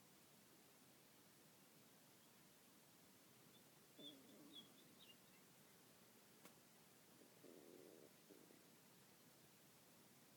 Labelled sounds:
Noisy Scrubbird (Atrichornis clamosus)
- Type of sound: song